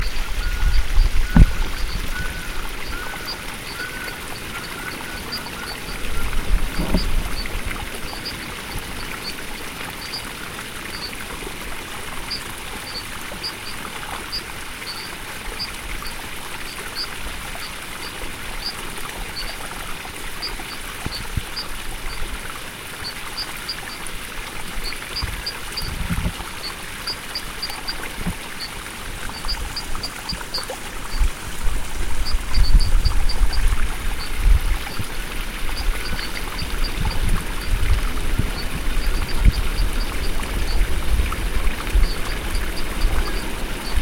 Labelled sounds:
Andean Pygmy Owl (Glaucidium jardinii)
- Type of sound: song
- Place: Cerro Toledo, PN Podocarpus, (2746 m), Loja, Ecuador
- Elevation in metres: 2800
- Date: 2020-02-04 12:25
- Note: Heard song a few times. While recording the frogs